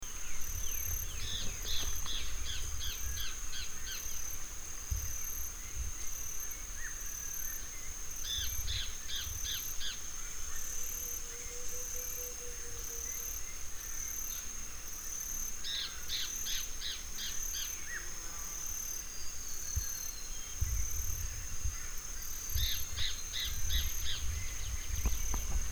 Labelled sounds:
Bertoni's Antbird (Drymophila rubricollis)
- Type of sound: song
- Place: Forestal Belga (Cruce Caballero), San Pedro, Misiones, Argentina
- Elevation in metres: 420
- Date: 2019-10-12 10:00
- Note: BLL523-27 "AVES ARGENTINAS/AOP Inventario Fauna"